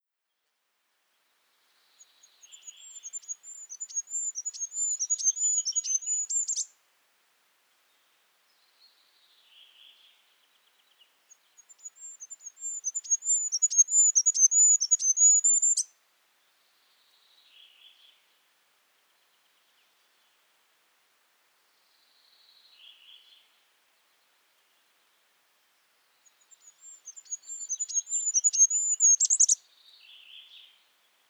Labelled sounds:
Goldcrest (Regulus regulus)
- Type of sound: song
- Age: adult
- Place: Kolgu, Kuusalu Parish, Harju maakond, Estonia
- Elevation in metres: 90
- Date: 2021-06-26 19:00